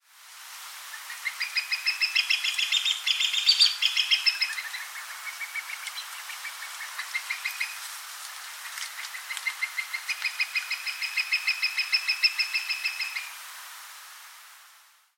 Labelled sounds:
Crowned Hornbill (Lophoceros alboterminatus)
- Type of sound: call
- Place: Kap River Nature Reserve, Western District, Eastern Cape, South Africa
- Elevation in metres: 90
- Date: 2020-06-16 13:00
- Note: Calling from the top of a tree, answered by another bird